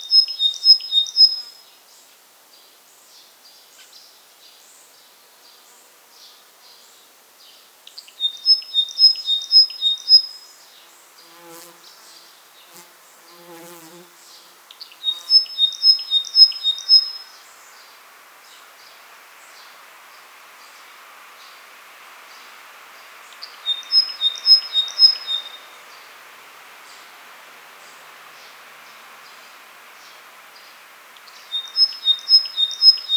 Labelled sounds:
Forest Wagtail (Dendronanthus indicus)
- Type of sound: song